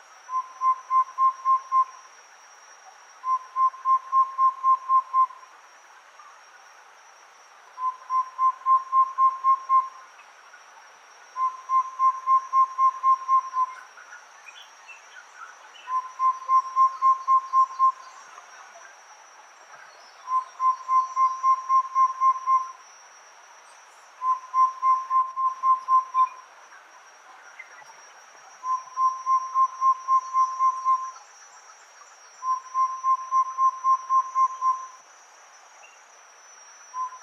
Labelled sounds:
White-spotted Flufftail (Sarothrura pulchra)
- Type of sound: song